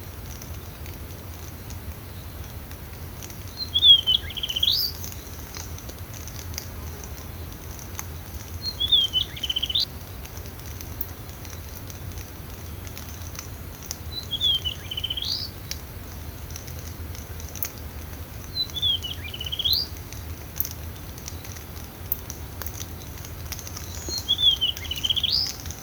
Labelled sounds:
Jerdon's Bush Chat (Saxicola jerdoni)